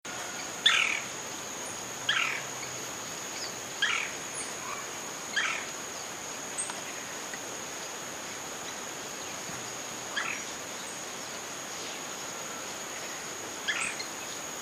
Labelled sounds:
White Woodpecker (Melanerpes candidus)
- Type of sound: song
- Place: Viçosa, Minas Gerais, Brazil
- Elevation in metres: 800
- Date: 2012-04-23 08:30